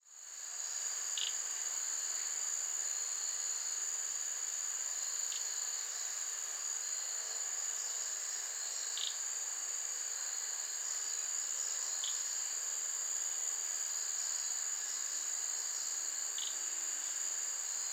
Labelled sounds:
Yellow-rumped Flycatcher (Ficedula zanthopygia)
- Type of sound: call
- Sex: male
- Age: adult
- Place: Ulu Sembawang, Singapore
- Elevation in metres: 40
- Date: 2024-01-28 10:00